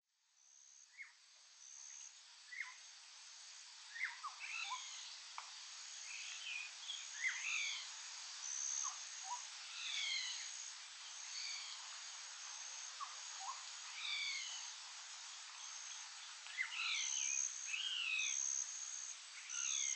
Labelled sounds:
Black-headed Oriole (Oriolus larvatus)
- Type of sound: call, song
- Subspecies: larvatus
- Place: Kruger Park (near Kruger National Park), Mopani District Municipality, Limpopo, South Africa
- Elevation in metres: 500
- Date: 2022-12-21 16:57